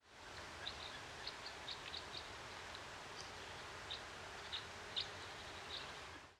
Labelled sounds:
Red Crossbill (Loxia curvirostra)
- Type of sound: flight call
- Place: Bäcksjön, Umeå, Västerbottens län, Sweden
- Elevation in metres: 70
- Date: 2017-08-21 09:00